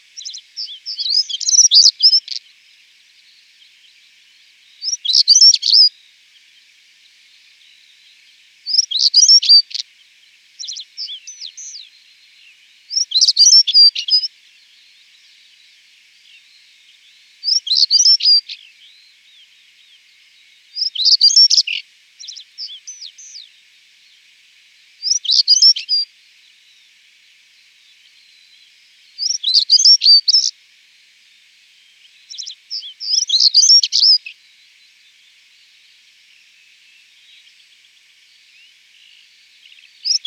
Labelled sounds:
European Stonechat (Saxicola rubicola)
- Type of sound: song